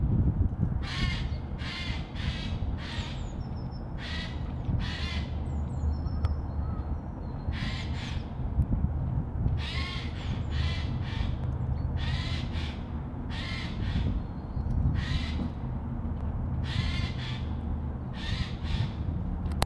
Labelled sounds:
Eurasian Jay (Garrulus glandarius)
- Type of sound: call
- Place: L'vivs'ka city council (near L'viv), Lviv Oblast, Ukraine
- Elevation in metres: 340
- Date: 2024-01-19 13:00